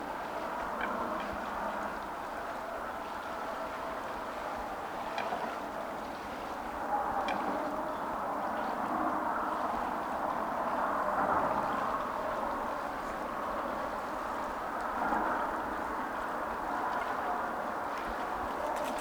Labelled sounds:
American Coot (Fulica americana)
- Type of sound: call